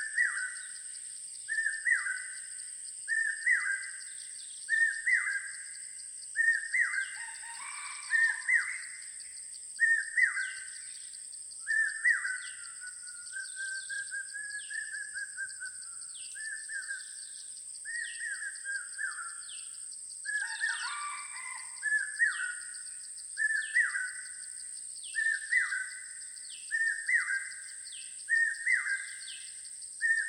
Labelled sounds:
Common Hawk-Cuckoo (Hierococcyx varius)